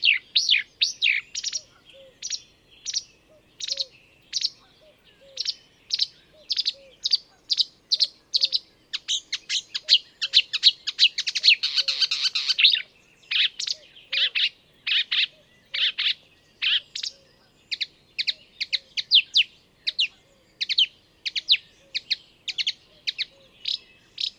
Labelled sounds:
Marsh Warbler (Acrocephalus palustris)
- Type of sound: song